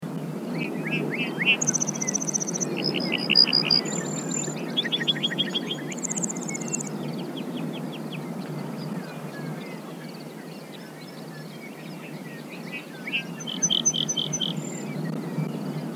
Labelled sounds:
Lark Bunting (Calamospiza melanocorys)
- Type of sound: song
- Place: Karval, Lincoln County, Colorado, United States
- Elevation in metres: 1500
- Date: 2019-05-26 19:50